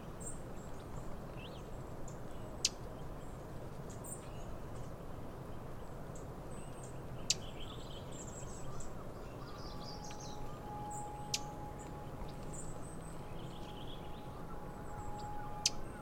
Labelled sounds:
Lincoln's Sparrow (Melospiza lincolnii)